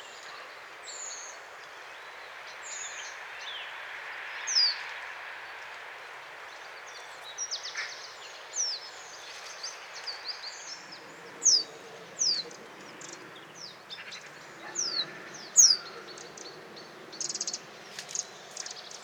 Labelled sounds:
Common Reed Bunting (Emberiza schoeniclus)
- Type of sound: call